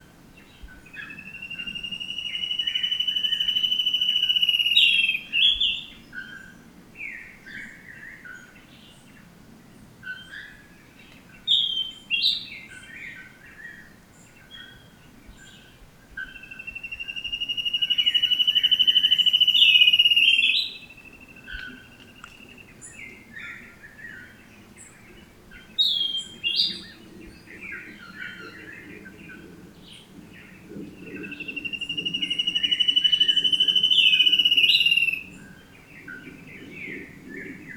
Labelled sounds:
Spot-backed Antshrike (Hypoedaleus guttatus)
- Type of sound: call, song
- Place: Juquitiba, Juquitiba, São Paulo, Brazil
- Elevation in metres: 700
- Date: 2019-10-11 8:00